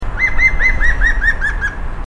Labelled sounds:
European Green Woodpecker (Picus viridis)
- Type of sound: call
- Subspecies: viridis
- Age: adult
- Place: Leek, Leek, Groningen, Netherlands
- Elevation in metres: 0
- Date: 2020-03-08 16:22